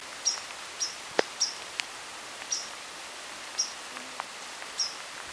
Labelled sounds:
White-throated Sparrow (Zonotrichia albicollis)
- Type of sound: call
- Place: Algonquin Highlands, Haliburton County, Ontario, Canada
- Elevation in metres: 400
- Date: 2015-06-11 07:30
- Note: Calling from roadside shrubs